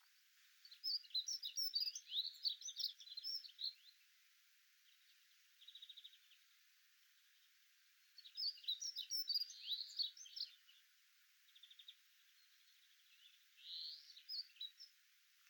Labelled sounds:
Dunnock (Prunella modularis)
- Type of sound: song
- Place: Monléon-Magnoac, Hautes-Pyrénées, Occitanie, France
- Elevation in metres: 480
- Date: 2020-03-08 12:10